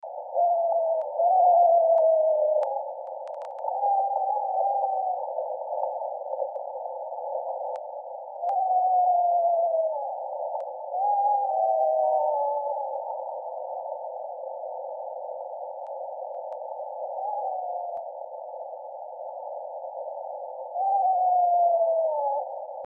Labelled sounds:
Zino's Petrel (Pterodroma madeira)
- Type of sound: flight call
- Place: Pico do Arieiro, Madeira, Portugal
- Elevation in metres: 1400
- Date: 2005-05-20 23:30
- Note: At least six birds flying around the precipitous ridges along the trail. Thanks to F. and E. Zino for the trip